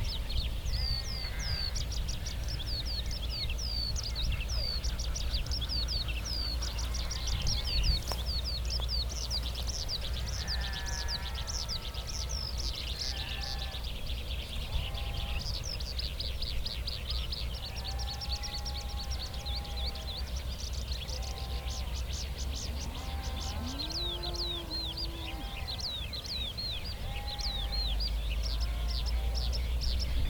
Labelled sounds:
Oriental Skylark (Alauda gulgula)
- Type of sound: song